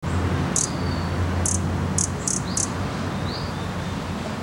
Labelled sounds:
Gilded Sapphire (Hylocharis chrysura)
- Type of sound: call
- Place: Brazil Figueiras - Pelotas, Rio Grande do Sul, Brazil
- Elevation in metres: 0
- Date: 2006-04-15 15:30